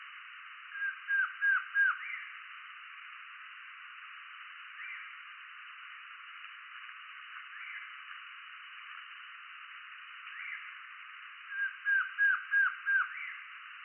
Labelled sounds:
Masked Trogon (Trogon personatus)
- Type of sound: call
- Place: Provincia de Paucartambo, Qosqo, Peru
- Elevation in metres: 2900
- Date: 2017-11-25 10:30